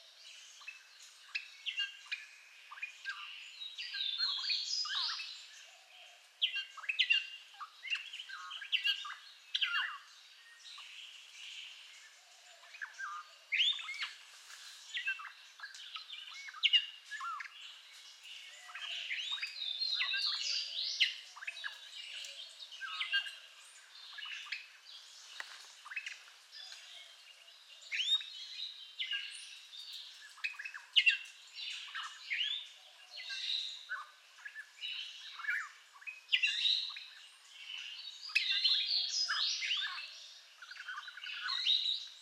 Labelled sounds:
Blue Mockingbird (Melanotis caerulescens)
- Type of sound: song